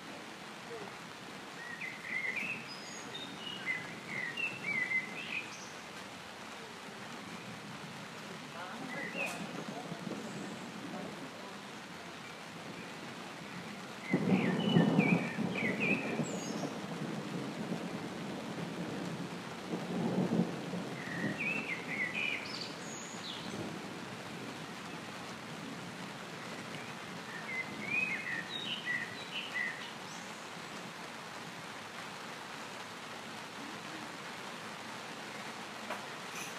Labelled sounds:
Common Blackbird (Turdus merula)
- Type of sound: song